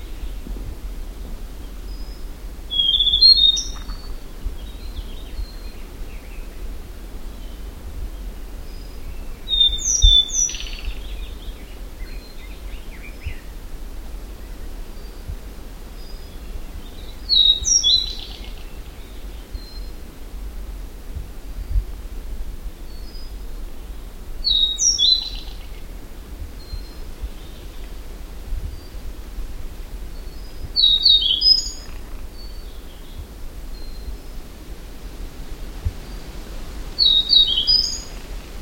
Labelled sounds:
Chinese Shortwing (Brachypteryx sinensis)
- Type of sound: song